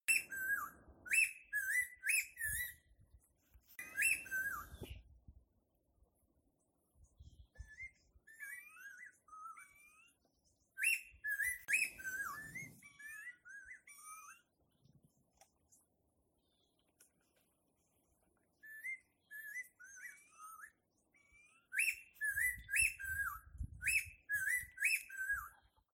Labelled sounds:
Spotted Laughingthrush (Ianthocincla ocellata)
- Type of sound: song
- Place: Mishmi Hills near Mayodia Pass, India
- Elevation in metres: 2600
- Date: 2018-05-13 09:00
- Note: The bird song was coming from bamboo thickets and other undergrowth. No visible water source present